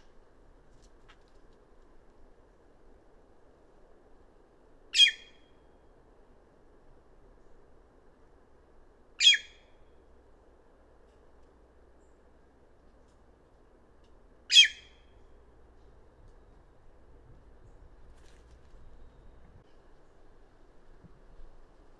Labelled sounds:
Unicolored Jay (Aphelocoma unicolor)
- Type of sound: call